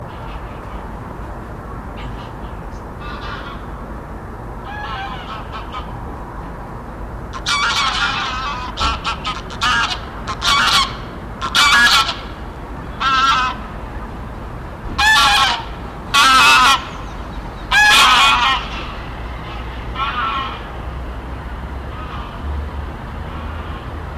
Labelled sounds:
Greylag Goose (Anser anser)
- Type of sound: call
- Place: Driel, Overbetuwe, Gelderland, Netherlands
- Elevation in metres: 10
- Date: 2016-09-21 07:00
- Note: automatically recorded at dawn